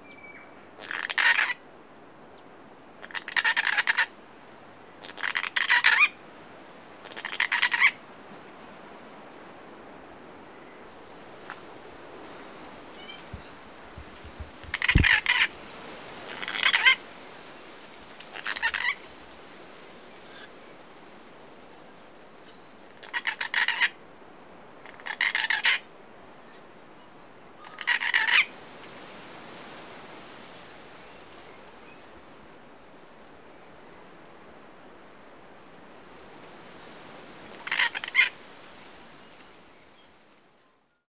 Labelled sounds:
New Zealand Kaka (Nestor meridionalis)
- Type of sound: call